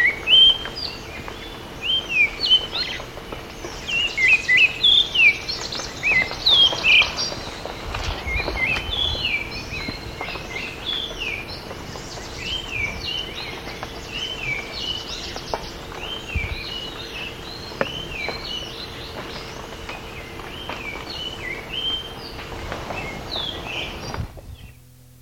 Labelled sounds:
Great Thrush (Turdus fuscater)